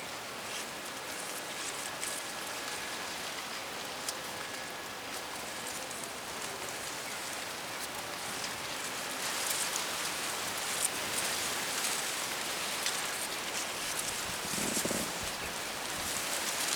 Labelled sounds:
African mole cricket (Gryllotalpa africana)
- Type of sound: calling song